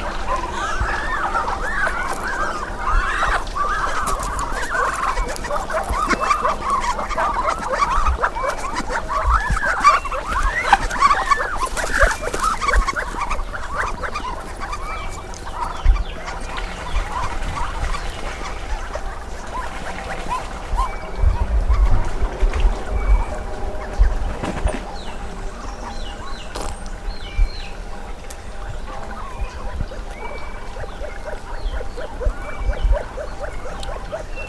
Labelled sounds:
Muscovy Duck (Cairina moschata)
- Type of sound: song